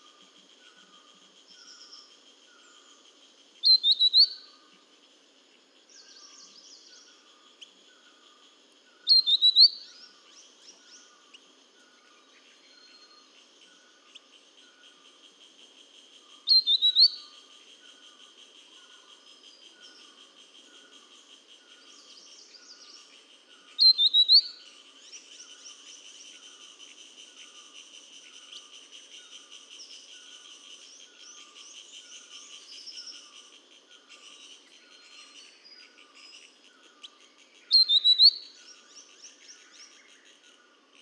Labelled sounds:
Grey-headed Canary-flycatcher (Culicicapa ceylonensis)
- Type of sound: song
- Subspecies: calochrysea
- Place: Baihualing, Gaoligong Shan, Yunnan, China
- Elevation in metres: 2200
- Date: 2014-05-22 11:00